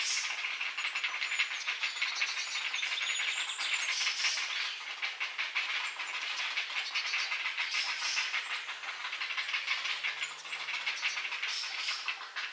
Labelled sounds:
Grey Heron (Ardea cinerea)